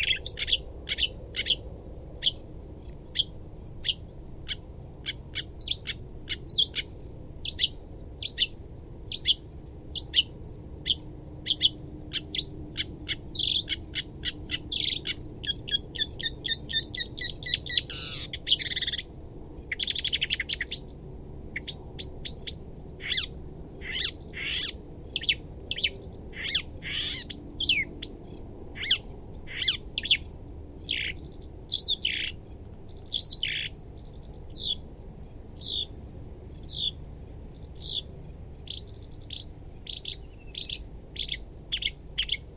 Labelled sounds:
Marsh Warbler (Acrocephalus palustris)
- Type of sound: song